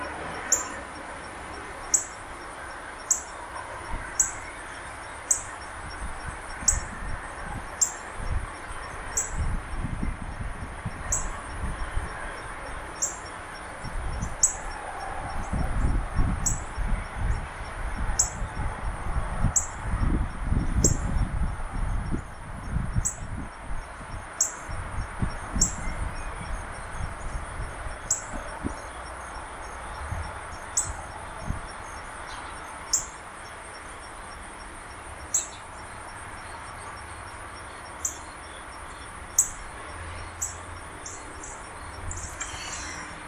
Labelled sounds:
Northern Cardinal (Cardinalis cardinalis)
- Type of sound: call
- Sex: female
- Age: adult
- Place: Green Township (near Cincinnati), Hamilton County, Ohio, United States
- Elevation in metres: 280
- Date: 2021-09-24 11:50
- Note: Bird calling incessantly in suburban habitat, near bird feeders, then flying away. More rapid calling can be heard at the end as the bird flies in front of the observer and toward the neighbor's yard